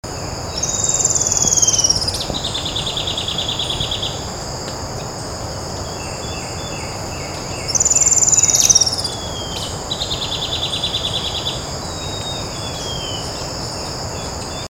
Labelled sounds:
Brown-bellied Stipplethroat (Epinecrophylla gutturalis)
- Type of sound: song
- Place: Arapahu, Muskita krikri, Suriname
- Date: 2005-06-03